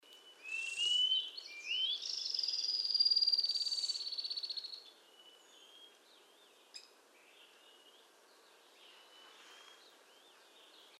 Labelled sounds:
White-striped Woodcreeper (Lepidocolaptes leucogaster)
- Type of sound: song
- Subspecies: umbrosus
- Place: Mesa El Campanero, Yécora, Sonora, Mexico
- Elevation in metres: 2100
- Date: 2018-05-17 06:34